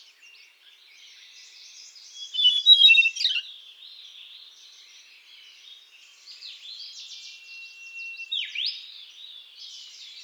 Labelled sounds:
White-tailed Robin (Myiomela leucura)
- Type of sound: song